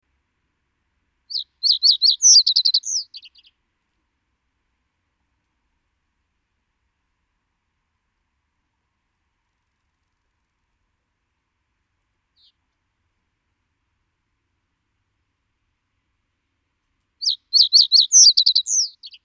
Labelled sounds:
Common Reed Bunting (Emberiza schoeniclus)
- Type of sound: alarm call, song
- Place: Gmina Nieporęt (near Zegrze Południowe), Legionowo County, Masovian Voivodeship, Poland
- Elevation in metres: 70
- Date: 2014-03-29 13:10
- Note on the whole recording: Lonely male